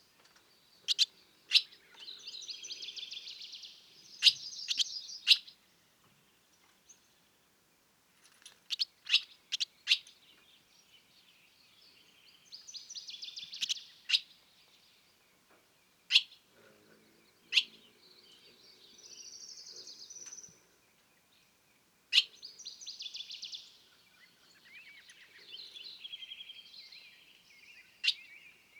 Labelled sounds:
Barn Swallow (Hirundo rustica)
- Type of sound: song
- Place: John Prince Research Forest, Canada
- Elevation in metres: 750
- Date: 2022-05-26 06:30